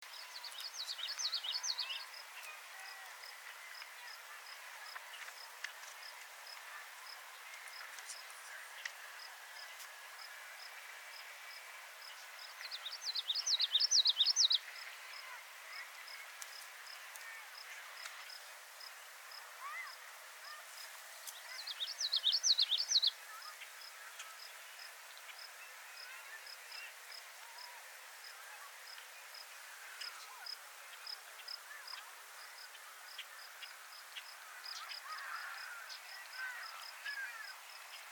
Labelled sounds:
Common Yellowthroat (Geothlypis trichas)
- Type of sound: call, song
- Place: Boyd Lake State Park, Larimer County, Colorado, United States
- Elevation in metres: 1500
- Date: 2016-06-19 15:30
- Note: Grassy edge of lakeshore, with some cattails. This individual was all yellow underneath, from throat to vent, which is unusual in Colorado